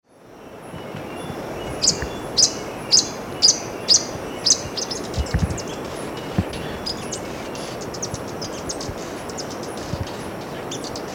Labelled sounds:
Brown Violetear (Colibri delphinae)
- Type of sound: song
- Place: Carchi: Chilma, Ecuador
- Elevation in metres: 1815
- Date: 2002-02-06 06:40